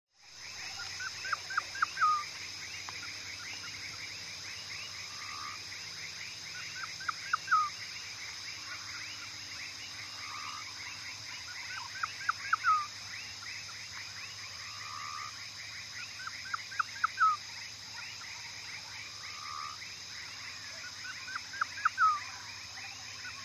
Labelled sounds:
Least Nighthawk (Chordeiles pusillus)
- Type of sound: call, song
- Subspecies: esmeraldae
- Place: Sabanitas, Inirida, Guainia, Colombia
- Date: 2021-11-22 18:30